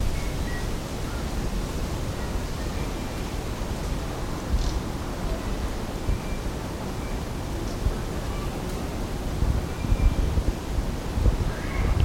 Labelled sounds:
Taiga Flycatcher (Ficedula albicilla)
- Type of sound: call
- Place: Nangang Park (near Taipei), Taipei City, Taiwan
- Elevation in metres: 10
- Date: 2022-12-23 15:01